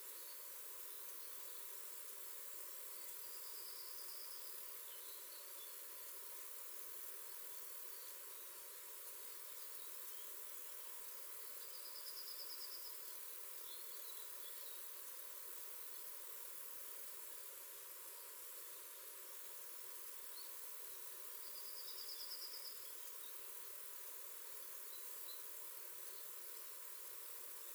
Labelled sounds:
Eurasian Blackcap (Sylvia atricapilla)
- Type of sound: song